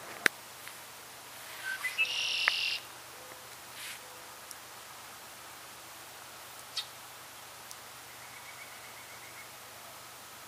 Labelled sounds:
Red-winged Blackbird (Agelaius phoeniceus)